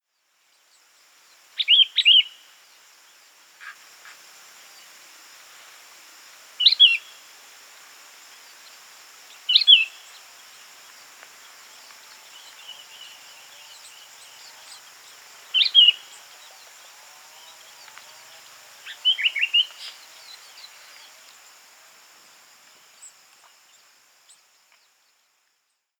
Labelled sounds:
Sooty-headed Bulbul (Pycnonotus aurigaster)
- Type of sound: song
- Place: Gunung Ambang, Sulawesi, Indonesia
- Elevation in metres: 1300
- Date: 2023-07-28 16:15
- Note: Agriculture areas before entering forest